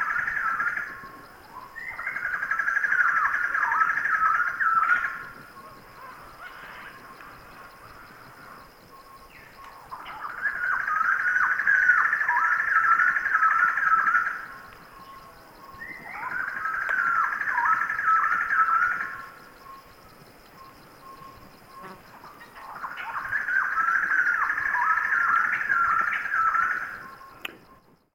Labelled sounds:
White-crested Laughingthrush (Garrulax leucolophus)